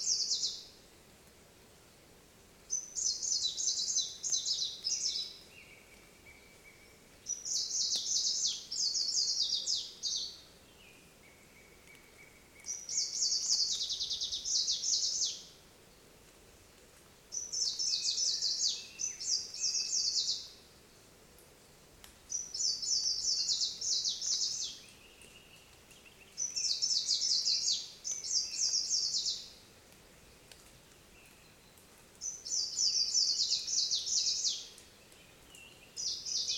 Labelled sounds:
Greenish Warbler (Phylloscopus trochiloides)
- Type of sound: song